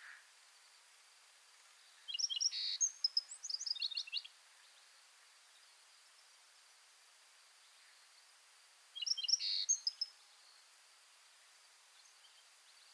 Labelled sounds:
Black-throated Sparrow (Amphispiza bilineata)
- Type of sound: song